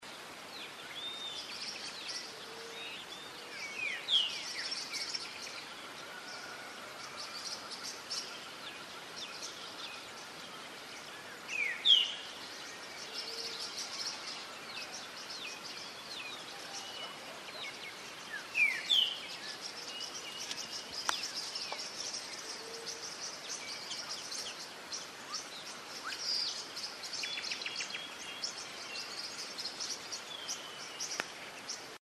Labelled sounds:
Streaked Saltator (Saltator striatipectus)
- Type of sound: song
- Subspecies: flavidicollis
- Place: Carretera Limón - La Victoria, Macará, Loja, Ecuador
- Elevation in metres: 600
- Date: 2011-11-18 12:00